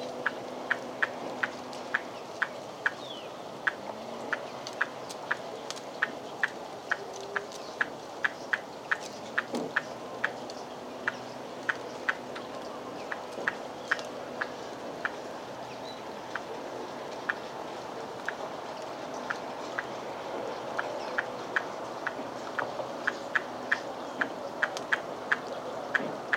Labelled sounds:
European Nightjar (Caprimulgus europaeus)